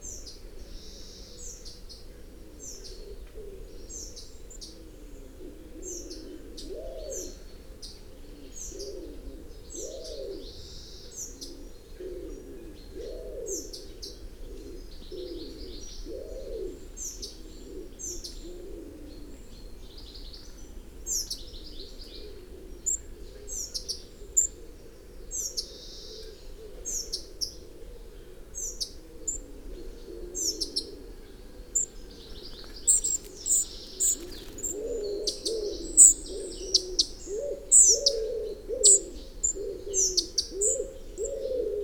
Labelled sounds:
Spotted Flycatcher (Muscicapa striata)
- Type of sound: call
- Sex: male
- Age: juvenile
- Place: Ryedale District (near East Lutton), North Yorkshire, England, United Kingdom
- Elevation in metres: 90
- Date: 2011-07-31 06:45
- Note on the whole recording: Spotted flycatcher calls ... not filtered ... parabolic ... recorded close to nest site ... adult coming in occasionally to feed nestlings ... bird scarers